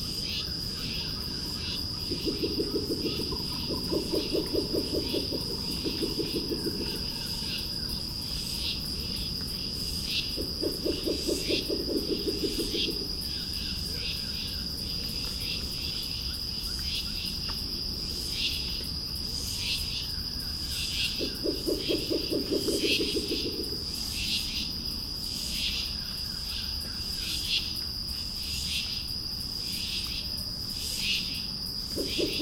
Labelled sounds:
Spectacled Owl (Pulsatrix perspicillata)
- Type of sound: song